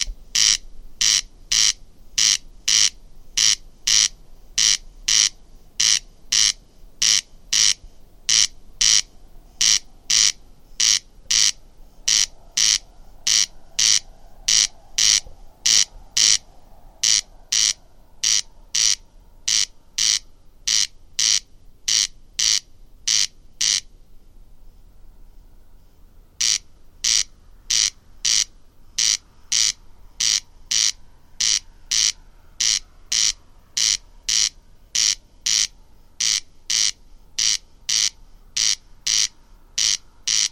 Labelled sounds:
Corn Crake (Crex crex)
- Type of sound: song
- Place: Bikstu pagasts, Dobele Municipality, Latvia
- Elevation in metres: 15
- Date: 2017-06-18 00:30